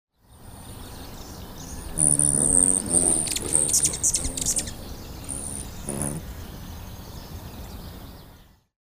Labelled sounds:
Allen's Hummingbird (Selasphorus sasin)
- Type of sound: flight call
- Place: Bird and Butterfly Garden, Tijuana River Valley Regional Park, San Diego Co, California, United States
- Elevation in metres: 10
- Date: 2020-03-24 08:15
- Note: pair interaction